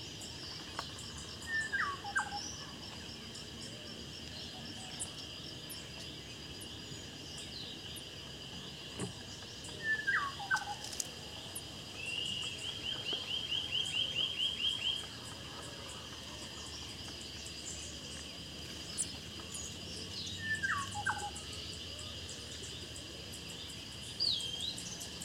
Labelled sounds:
Yellow-tufted Dacnis (Dacnis egregia)